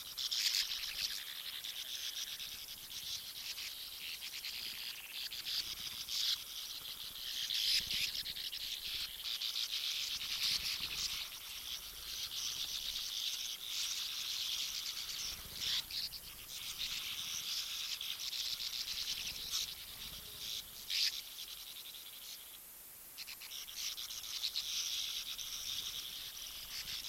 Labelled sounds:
Sand Martin (Riparia riparia)